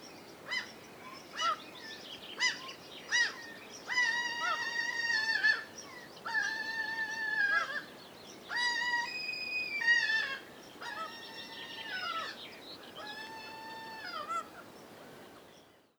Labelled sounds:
Common Gull (Larus canus)